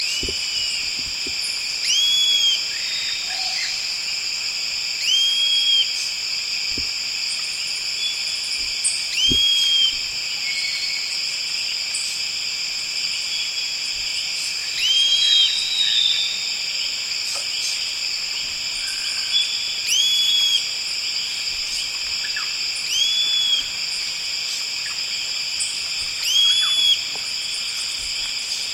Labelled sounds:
Rusty-margined Flycatcher (Myiozetetes cayanensis)
- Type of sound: call
- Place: 'piste Armontabo', piste de Saut Maripa, Saint-Georges, French Guiana
- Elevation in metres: 90
- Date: 2019-01-26 10:30